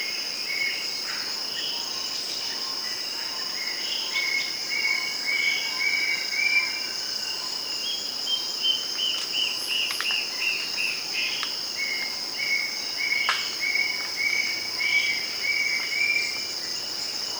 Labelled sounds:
Bright-rumped Attila (Attila spadiceus)
- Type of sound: song